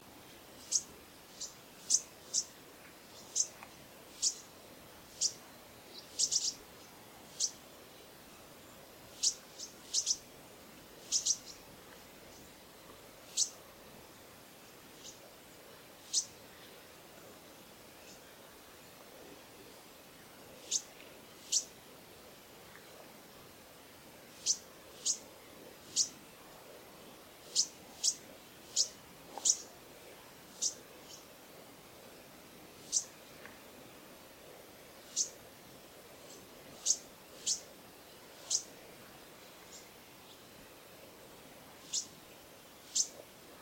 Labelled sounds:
Green-tailed Sunbird (Aethopyga nipalensis)
- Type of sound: call
- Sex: male
- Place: Mayodia Pass, Arunachal Pradesh, India
- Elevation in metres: 2400
- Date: 2015-11-23 10:00